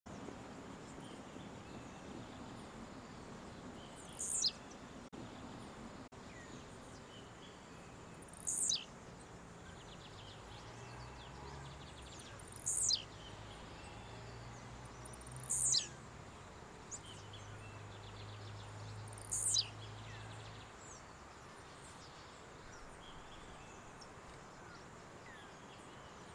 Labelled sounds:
Blue-black Grassquit (Volatinia jacarina)
- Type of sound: call
- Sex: male
- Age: adult
- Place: Foz do Iguaçu, Foz do Iguaçu, Paraná, Brazil
- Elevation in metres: 200
- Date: 2020-01-11 14:25